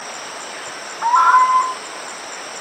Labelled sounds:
Screaming Piha (Lipaugus vociferans)
- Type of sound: call
- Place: Régina, Savane-Roche Virginie, French Guiana
- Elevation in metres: 20
- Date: 2017-06-24 13:00